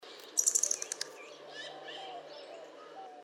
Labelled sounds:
Violet-crowned Hummingbird (Leucolia violiceps)
- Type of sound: call
- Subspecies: ellioti
- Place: Alamos, Sonora, Mexico
- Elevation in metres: 300
- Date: 2018-07-22 13:41